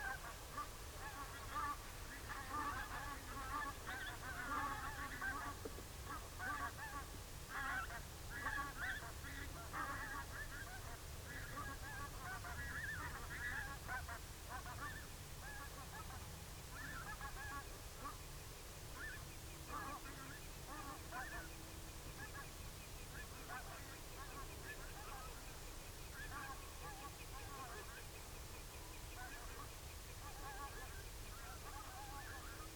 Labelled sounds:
Pink-footed Goose (Anser brachyrhynchus)
- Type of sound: nocturnal flight call